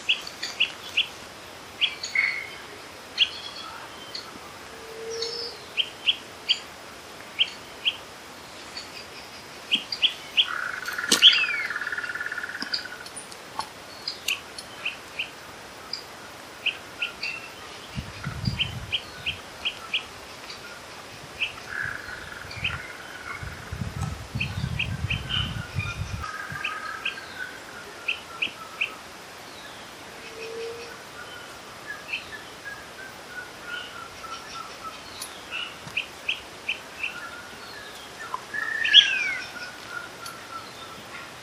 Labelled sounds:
Tropical Pewee (Contopus cinereus)
- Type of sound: call, song
- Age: adult
- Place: Goiânia, Goiás, Fazenda Lageado, Brazil
- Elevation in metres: 900
- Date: 2021-07-07 6:34